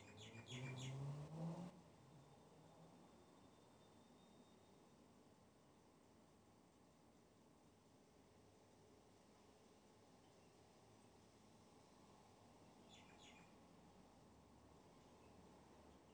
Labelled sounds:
Common Myna (Acridotheres tristis)
- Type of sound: song